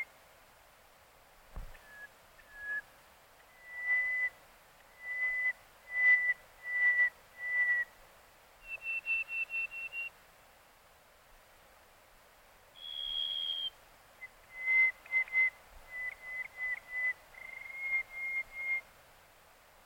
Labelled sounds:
Greater Hoopoe-Lark (Alaemon alaudipes)
- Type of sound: song